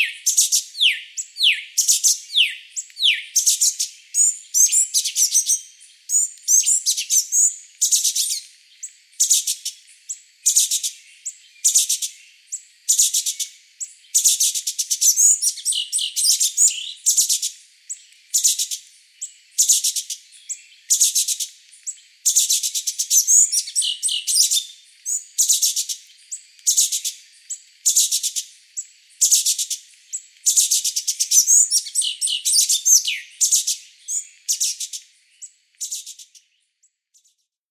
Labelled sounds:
Ochre-breasted Tanager (Chlorothraupis stolzmanni)
- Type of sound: song